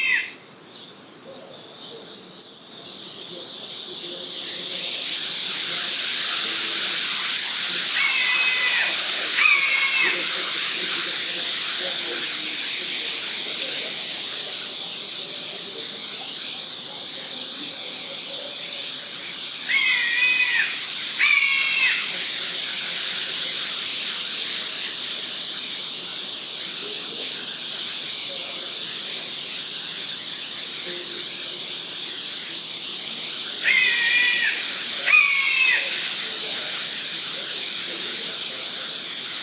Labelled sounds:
Common Buzzard (Buteo buteo)
- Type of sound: begging call